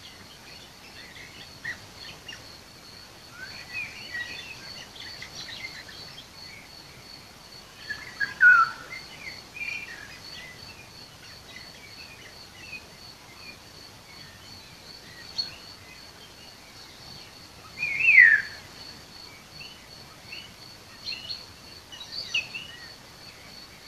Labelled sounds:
Eurasian Golden Oriole (Oriolus oriolus)
- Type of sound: song